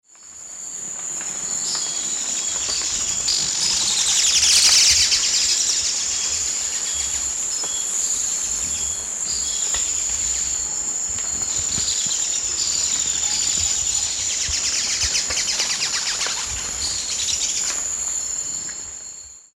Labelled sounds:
Bronze-tailed Plumeleteer (Chalybura urochrysia)
- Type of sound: call
- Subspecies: urochrysia
- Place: Esmeraldas: Playa de Oro, village and vicinity, Río Santiago, Ecuador
- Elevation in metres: 130
- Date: 2000-08-19